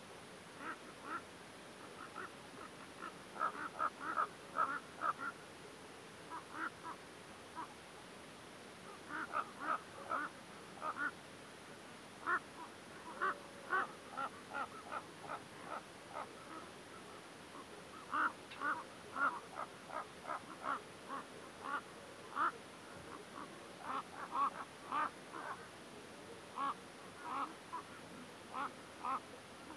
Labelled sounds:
Northern Raven (Corvus corax)
- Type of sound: call, flight call
- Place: Tierra de Trujillo (near La Aldea del Obispo), Cáceres, Extremadura, Spain
- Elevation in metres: 400
- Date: 2019-01-13 8:04